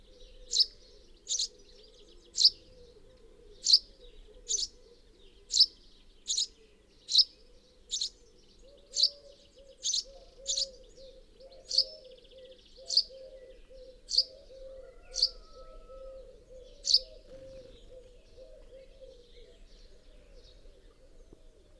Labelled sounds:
Eurasian Tree Sparrow (Passer montanus)
- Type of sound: call
- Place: Ryedale District (near Helperthorpe), North Yorkshire, England, United Kingdom
- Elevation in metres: 80
- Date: 2014-06-08 05:36